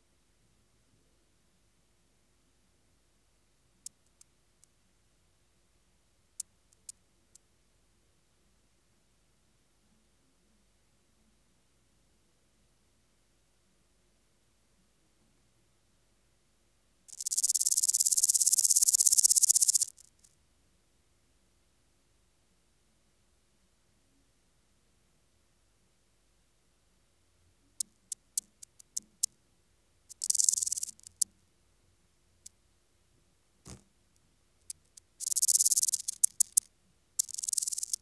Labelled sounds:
Common Green Grasshopper (Omocestus viridulus)